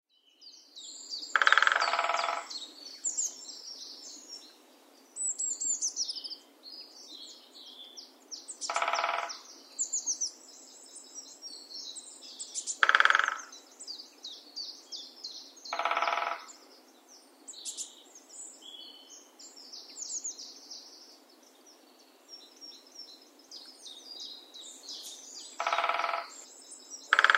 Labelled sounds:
Great Spotted Woodpecker (Dendrocopos major)
- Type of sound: drumming
- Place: Grote Bos, Meijendel, Wassenaar, ZH, Netherlands
- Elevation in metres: 4
- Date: 2011-03-22 07:35